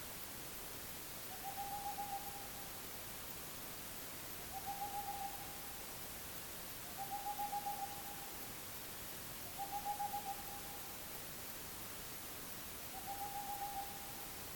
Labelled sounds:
Boreal Owl (Aegolius funereus)